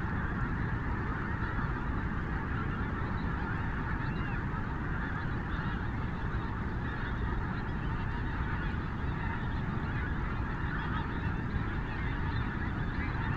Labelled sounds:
Pink-footed Goose (Anser brachyrhynchus)